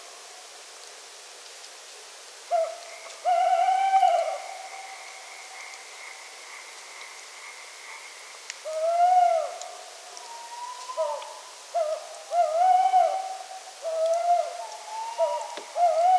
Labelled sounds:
Tawny Owl (Strix aluco)